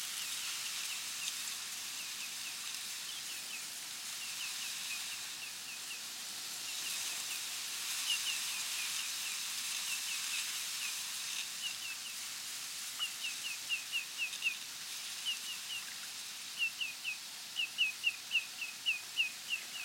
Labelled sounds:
Common Greenshank (Tringa nebularia)
- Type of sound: flight call
- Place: Nordfriesland (near Reußenköge), Schleswig-Holstein, Germany
- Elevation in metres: 0
- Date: 2018-09-17 03:00
- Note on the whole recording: high pass filter, common greenshank (Tringa nebularia) ?